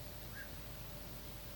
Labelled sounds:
Black-crowned Night Heron (Nycticorax nycticorax)
- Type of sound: flight call, nocturnal flight call
- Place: Szczucin, Małopolskie, Poland
- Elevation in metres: 170
- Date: 2021-07-24 1:36
- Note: Bird was heard near town, in area with fields and ponds nearby